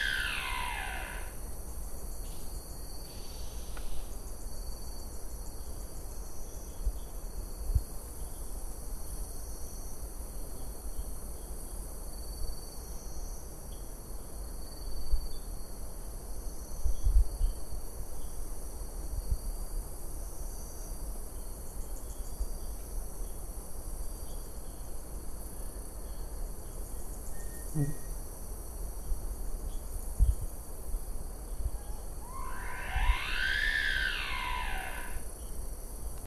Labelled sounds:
Wattled Guan (Aburria aburri)
- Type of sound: song